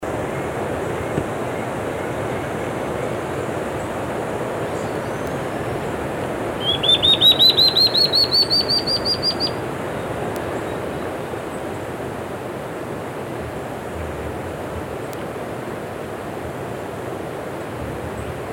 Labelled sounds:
Crescent-faced Antpitta (Grallaricula lineifrons)
- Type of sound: song
- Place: Napo: 4.5 km below Oyacachi, Ecuador
- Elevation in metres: 3300
- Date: 1997-04-02